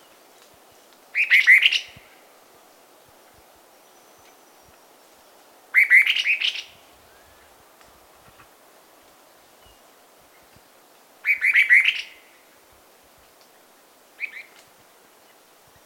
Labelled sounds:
Streak-breasted Scimitar Babbler (Pomatorhinus ruficollis)
- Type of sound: call